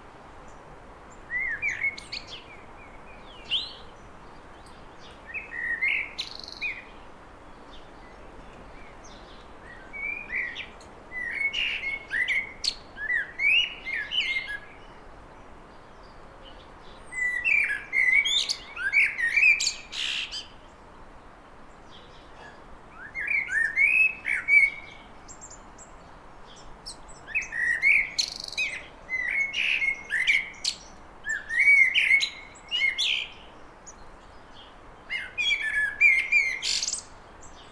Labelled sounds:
Common Blackbird (Turdus merula)
- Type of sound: song